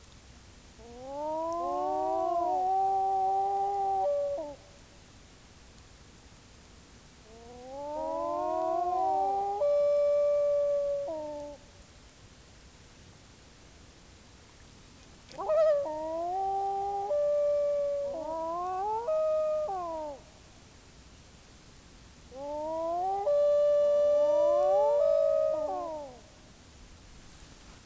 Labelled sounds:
Yellow-billed Loon (Gavia adamsii)
- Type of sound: alarm call, call, duet
- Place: near 'Island Lake', North Slope, Alaska, United States
- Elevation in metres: 900
- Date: 2023-06-17 06:30